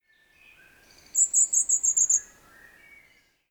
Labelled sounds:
Goldcrest (Regulus regulus)
- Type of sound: call
- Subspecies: azoricus
- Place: Azores, Portugal
- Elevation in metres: 550
- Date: 2015-07-05 19:00
- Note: An adult catching insects in an oak tree